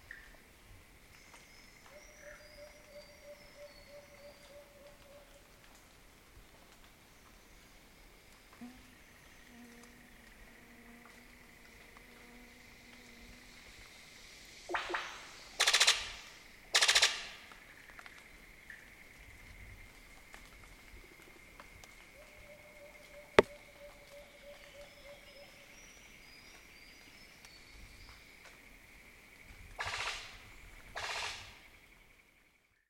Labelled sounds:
Brown Sicklebill (Epimachus meyeri)
- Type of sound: call